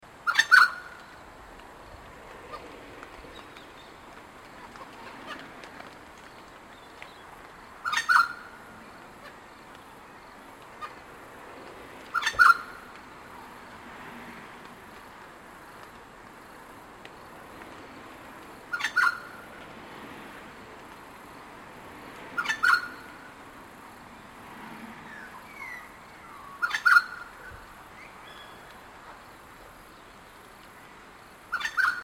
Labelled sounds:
Noisy Friarbird (Philemon corniculatus)
- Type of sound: call
- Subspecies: monachus
- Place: Banora Point, New South Wales, Australia
- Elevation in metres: 0
- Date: 2015-01-01 07:00
- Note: A bird calling from a tree in the early morning rain